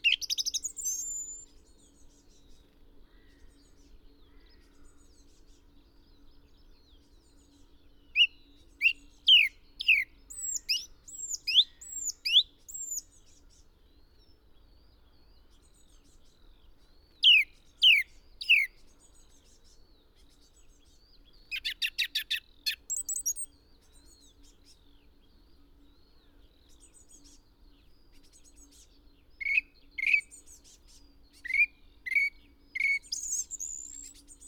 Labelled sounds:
Song Thrush (Turdus philomelos)
- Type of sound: song